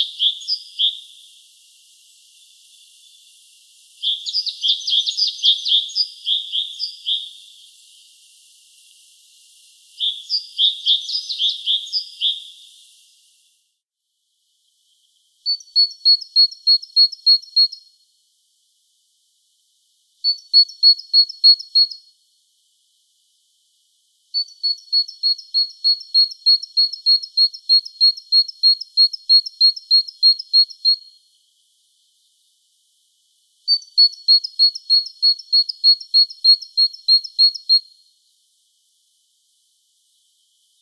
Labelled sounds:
Great Tit (Parus major)
- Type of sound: song